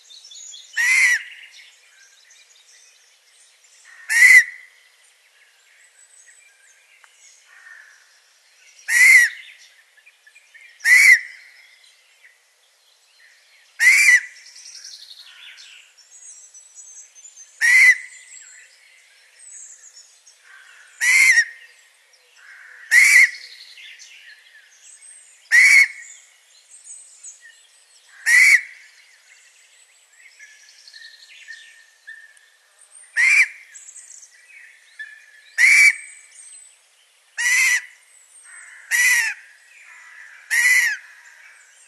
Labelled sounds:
Greater Spotted Eagle (Clanga clanga)
- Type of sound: call